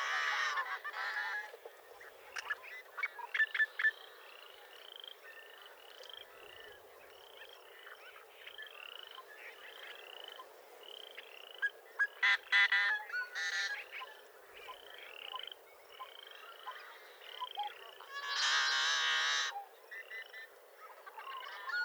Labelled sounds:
Yellow-headed Blackbird (Xanthocephalus xanthocephalus)